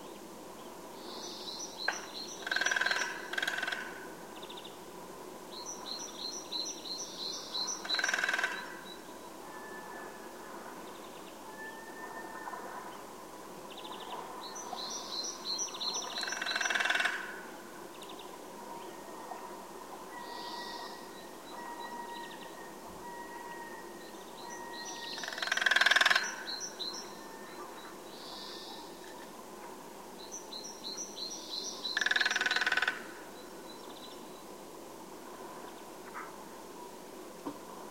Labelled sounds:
Lesser Spotted Woodpecker (Dryobates minor)
- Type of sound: Drumming